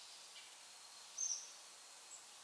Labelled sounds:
European Crested Tit (Lophophanes cristatus)
- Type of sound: call
- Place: Hov, Uppsala, Uppsala län, Sweden
- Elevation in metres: 30
- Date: 2021-10-31 10:21